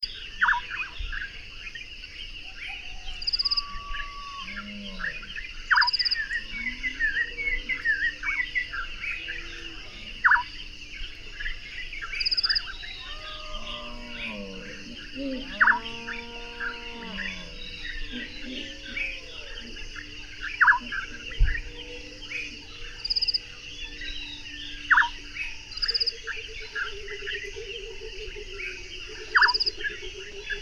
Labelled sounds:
Black-headed Gonolek (Laniarius erythrogaster)
- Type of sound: song
- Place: north of Lk Mburo NP, Uganda
- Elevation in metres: 1300
- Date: 2020-03-02 10:00